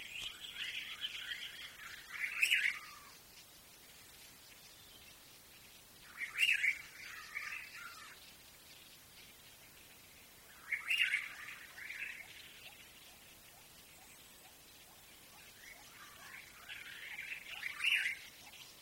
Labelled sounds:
Malayan Laughingthrush (Trochalopteron peninsulae)
- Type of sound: call, song
- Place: Fraser's Hill, Pahang, Malaysia
- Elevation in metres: 1200
- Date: 2015-03-27 16:30